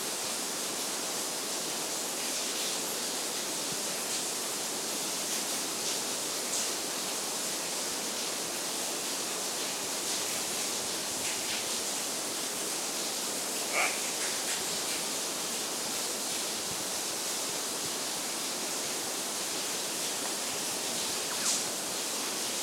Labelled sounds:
Andean Cock-of-the-rock (Rupicola peruvianus)
- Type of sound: call